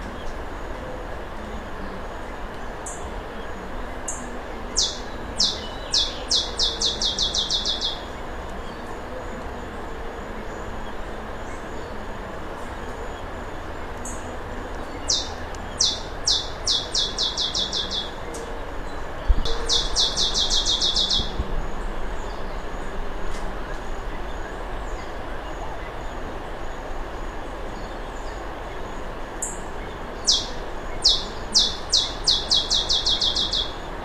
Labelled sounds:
Olive Sparrow (Arremonops rufivirgatus)
- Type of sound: song